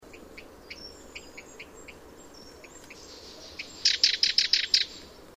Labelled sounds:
Sardinian Warbler (Curruca melanocephala)
- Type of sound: call
- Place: Torrent de l'Illa, Montserrat, Catalunya, Spain
- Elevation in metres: 600
- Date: 2011-10-23 09:20
- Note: soft sounds before rattle call